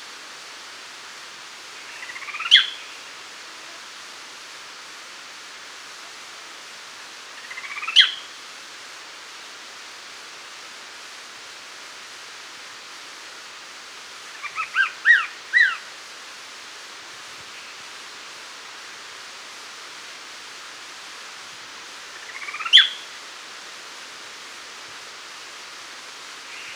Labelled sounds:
Greyish Mourner (Rhytipterna simplex)